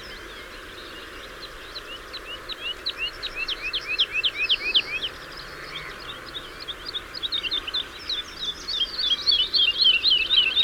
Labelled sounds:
Woodlark (Lullula arborea)
- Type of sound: song